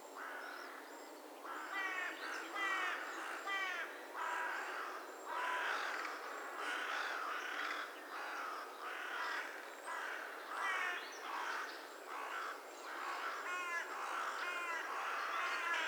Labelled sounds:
Hooded Crow (Corvus cornix)